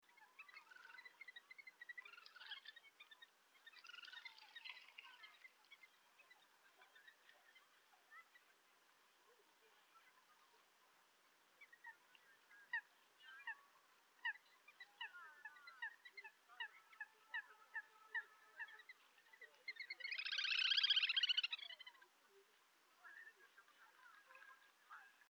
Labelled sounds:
Little Grebe (Tachybaptus ruficollis)
- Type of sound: song
- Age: adult
- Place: Haiwan Forest Park, Fengxian, Shanghai, China
- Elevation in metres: 0
- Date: 2023-02-19 13:10